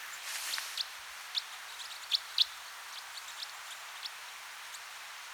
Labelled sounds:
Red Crossbill (Loxia curvirostra)
- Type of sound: flight call
- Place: Grandview Cemetery, Fort Collins, Larimer County, Colorado, United States
- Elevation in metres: 1500
- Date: 2017-11-07 08:40
- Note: Part of a mixed flock of Red Crossbills with at least 2 types. Foraging in tops of spruce trees